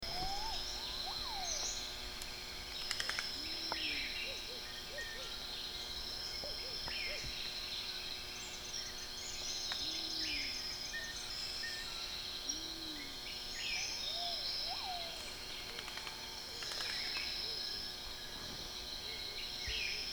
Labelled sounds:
Thick-billed Green Pigeon (Treron curvirostra)
- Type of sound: call, song
- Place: Sangkrous Preychheu Community Forest, Cambodia
- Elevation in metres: 60
- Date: 2010-11-13 07:05